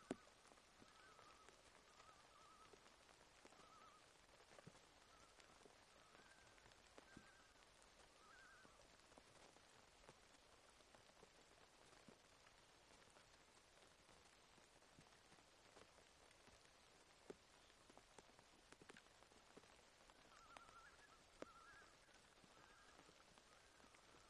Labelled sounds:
Common Loon (Gavia immer)
- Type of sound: call